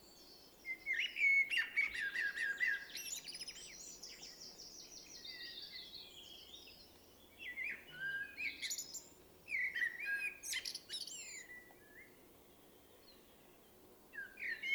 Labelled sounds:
Common Blackbird (Turdus merula)
- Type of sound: song